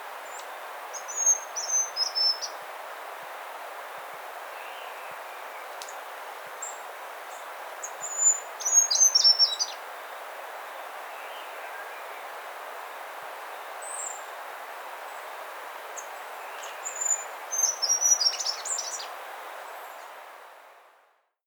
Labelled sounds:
Bluish Flowerpiercer (Diglossa caerulescens)
- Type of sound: song
- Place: El Silencio-El Rancho, Cañón del Combeima, Ibagué, Tolima, Colombia
- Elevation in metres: 3000
- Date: 2020-08-16 08:30